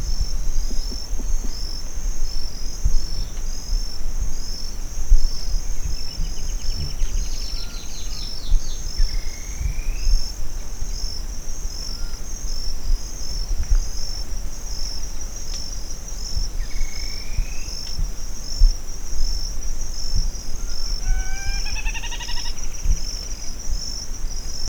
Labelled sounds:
Little Cuckoo (Coccycua minuta)
- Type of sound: song